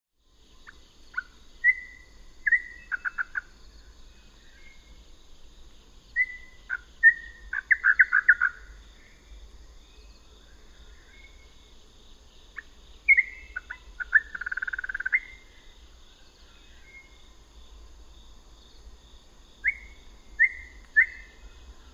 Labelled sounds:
Western Nicator (Nicator chloris)
- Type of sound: song
- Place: Mabira forest, Uganda
- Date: 2022-06-13 07:00